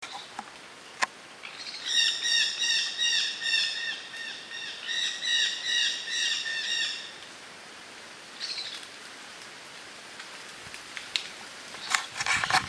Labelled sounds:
Golden-capped Parakeet (Aratinga auricapillus)
- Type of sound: song
- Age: adult
- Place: Araçuaí, Minas Gerais, Brazil
- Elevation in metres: 360
- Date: 2011-08-26 14:30
- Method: field recording, in the hand